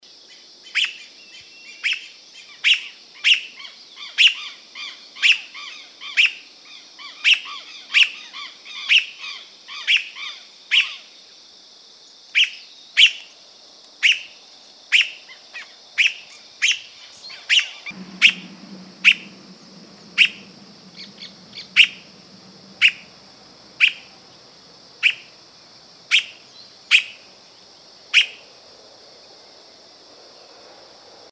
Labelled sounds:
Scarlet-throated Tanager (Compsothraupis loricata)
- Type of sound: call
- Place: Dores de Guanhães, Minas Gerais, Brazil
- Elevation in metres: 480
- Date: 2011-07-31 08:09
- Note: A couple. Responded to playback aggressively